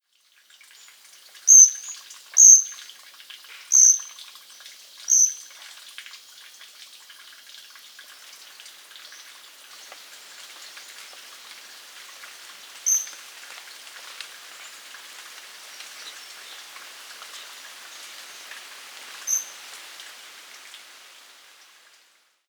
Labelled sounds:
Blue-eared Kingfisher (Alcedo meninting)
- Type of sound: call
- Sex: male
- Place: Irawan Eco Park, Puerto Princesa, Palawan, MIMAROPA, Philippines
- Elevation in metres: 70
- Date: 2024-03-19 10:42
- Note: First calls involved playback. Several seconds removed. Latter calls are spontaneous upon capture of a fish